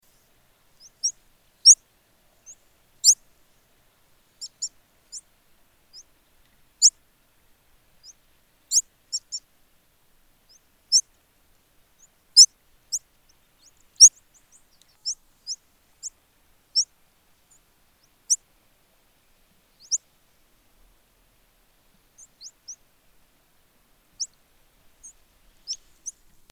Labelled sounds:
White-winged Diuca Finch (Diuca speculifera)
- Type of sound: call
- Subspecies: magnirostris
- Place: Milloc Bog, Junin, Peru
- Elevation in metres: 4750
- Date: 2011-03-16 09:00
- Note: natural vocalization; two call types from a couple of birds loosely associated with a larger flock